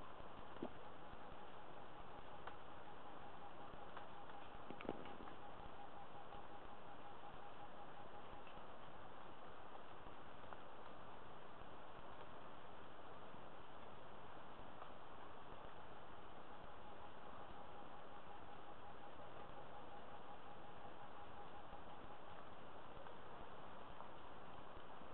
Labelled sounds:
Rufescent Screech Owl (Megascops ingens)
- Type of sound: song